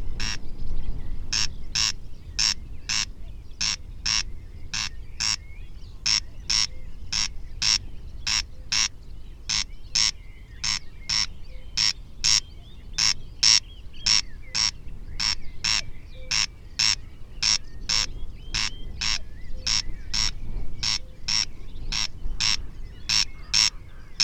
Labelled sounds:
Corn Crake (Crex crex)
- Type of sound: song